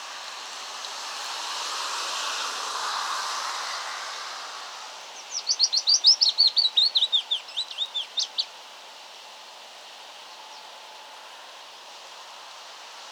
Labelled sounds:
Willow Warbler (Phylloscopus trochilus)
- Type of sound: song